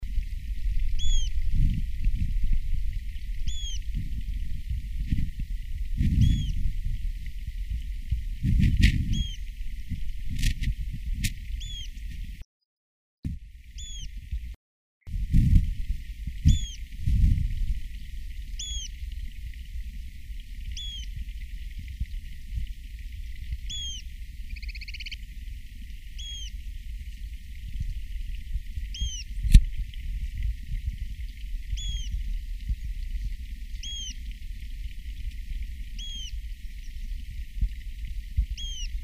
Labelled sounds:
White-chinned Thistletail (Asthenes fuliginosa)
- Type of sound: call, song
- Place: Santander, California, vereda Angosturas, quebrada El Pozo, Colombia
- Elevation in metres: 3400
- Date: 2009-06-05 07:30
- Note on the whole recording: Mosaic of bushes, relicts of oak forest and pastures. One individual calling, and a different individual responds with a song